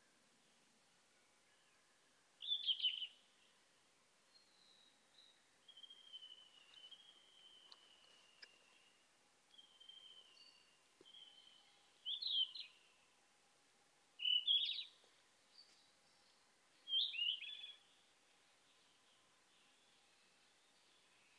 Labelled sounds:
Yellow-rumped Flycatcher (Ficedula zanthopygia)
- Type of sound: song